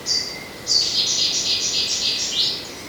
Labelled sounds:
Cetti's Warbler (Cettia cetti)
- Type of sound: call
- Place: Vila Nova de Cacela (near Tavira), Vila Real de Santo António, Faro, Portugal
- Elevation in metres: 0
- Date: 2019-05-04 20:12